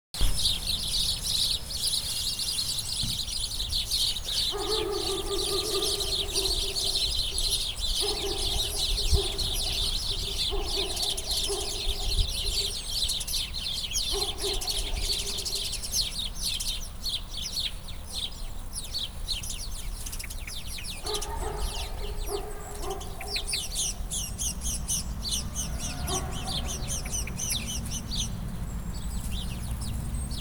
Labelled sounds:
Eurasian Tree Sparrow (Passer montanus)
- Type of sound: call
- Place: Bratislava, Bratislava IV, Bratislavský kraj, Slovakia
- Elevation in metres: 160
- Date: 2022-01-15 08:30